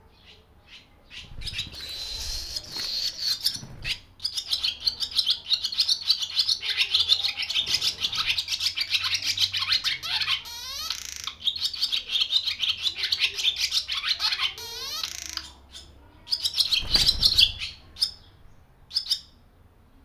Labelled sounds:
Barn Swallow (Hirundo rustica)
- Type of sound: song
- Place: Comarca Metropolitana de Sevilla (near Coria del Río), Sevilla, Andalucía, Spain
- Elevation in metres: 30
- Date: 2022-02-17 18:00